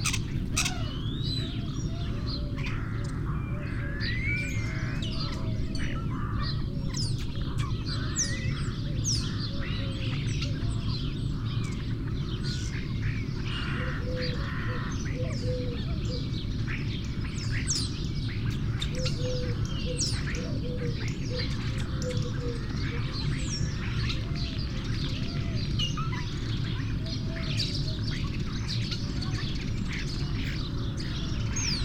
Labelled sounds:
Common Starling (Sturnus vulgaris)